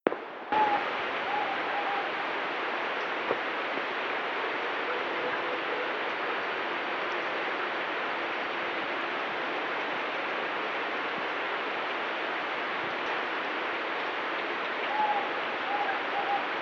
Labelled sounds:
Desert Owl (Strix hadorami)
- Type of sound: song
- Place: Dead Sea Region, Be'er Sheva, South District, Israel
- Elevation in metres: -220
- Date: 2015-04-06 19:30
- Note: The recording is high passed, low passed and amplified. A second individual with a different song type in audible in the distance in between the 2 song bouts. Bird high in the cliff. The location is not precise for obvious reasons